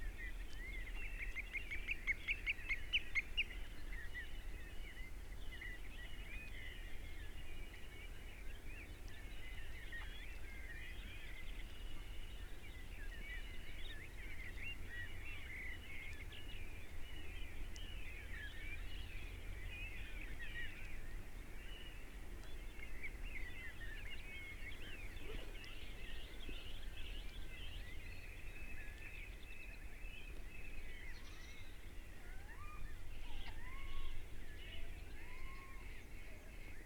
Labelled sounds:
Eurasian Curlew (Numenius arquata)